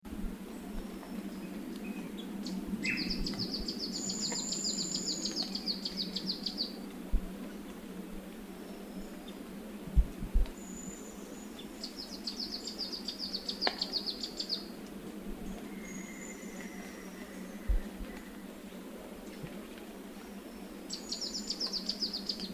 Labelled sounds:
Streak-capped Antwren (Terenura maculata)
- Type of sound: call
- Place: Juquitiba, São Paulo, Brazil
- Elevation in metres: 700
- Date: 2011-04-06 06:30